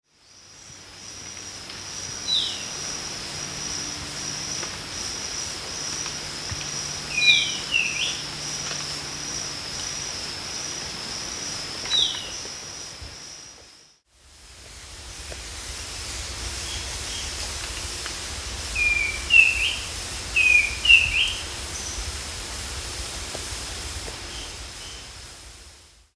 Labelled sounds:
Black-and-white Becard (Pachyramphus albogriseus)
- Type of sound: song
- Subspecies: albogriseus
- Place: Morona-Santiago: w-slope Cord. de Cutucú, Ecuador
- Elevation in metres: 1650
- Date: 2002-08-19 10:30